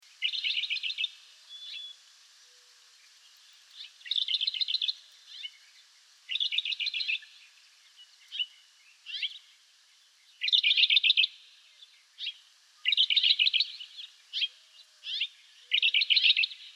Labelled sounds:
Crissal Thrasher (Toxostoma crissale)
- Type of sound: call
- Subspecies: crissale
- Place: San Bernardino National Wildlife Refuge, Cochise County, Arizona, United States
- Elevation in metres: 1100
- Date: 2020-07-22 12:47
- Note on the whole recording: not seen; in dense mesquites; interval shortened at 0:39 by 10 seconds